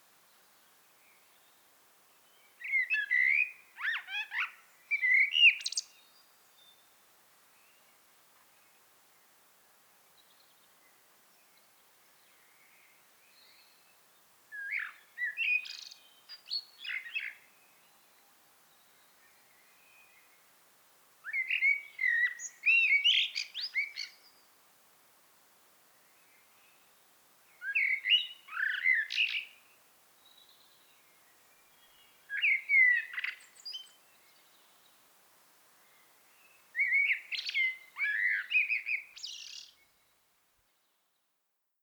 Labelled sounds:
Common Blackbird (Turdus merula)
- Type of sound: song